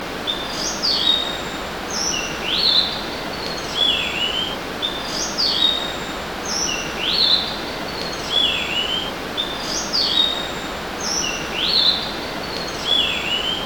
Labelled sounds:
Spot-throat (Modulatrix stictigula)
- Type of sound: song
- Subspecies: pressa
- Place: Kimhandu Hill, Uluguru South F.R, Morogoro Region, Tanzania
- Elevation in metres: 1710
- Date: 1993-10-08 06:14
- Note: Song, typical. A short song burst, repeated four times